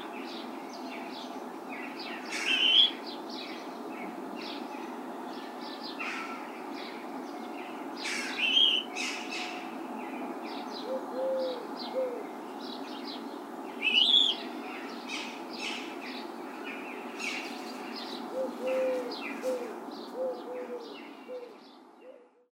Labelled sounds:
Eurasian Collared Dove (Streptopelia decaocto)
- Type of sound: begging call